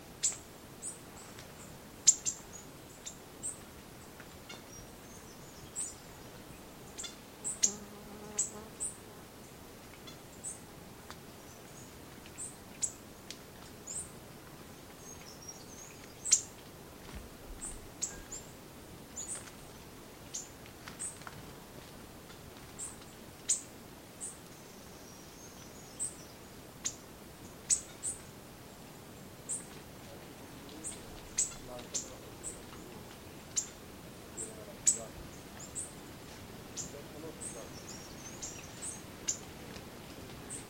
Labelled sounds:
Grey-hooded Bush Tanager (Cnemoscopus rubrirostris)
- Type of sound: call
- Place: Garagoa, RP El Secreto, Boyaca, Colombia
- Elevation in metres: 2000
- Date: 2003-04-17 12:35